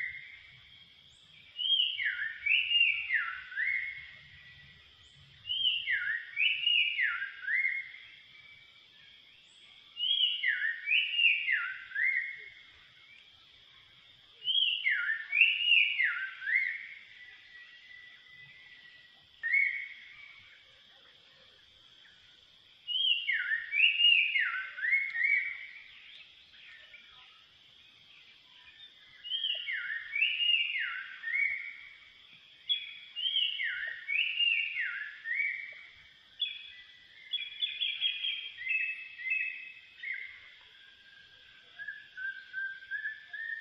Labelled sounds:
Rüppell's Robin-Chat (Cossypha semirufa)